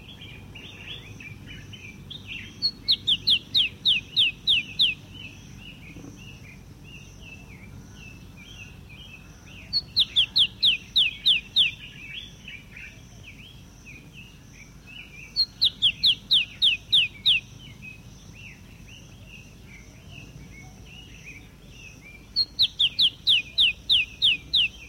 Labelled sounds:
Splendid Sunbird (Cinnyris coccinigastrus)
- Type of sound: song